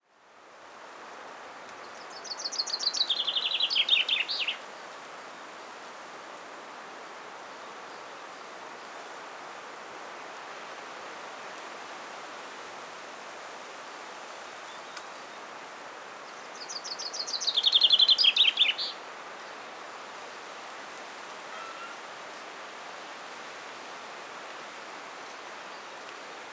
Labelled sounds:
Common Chaffinch (Fringilla coelebs)
- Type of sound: song
- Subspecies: coelebs
- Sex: male
- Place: Mercantour National Park (near Breil-sur-Roya), Alpes-Maritimes, Provence-Alpes-Côte d'Azur, France
- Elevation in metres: 500
- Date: 2015-04-05 12:30
- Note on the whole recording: Same individual as XC235135. High pass filter (1500Hz, 6dB)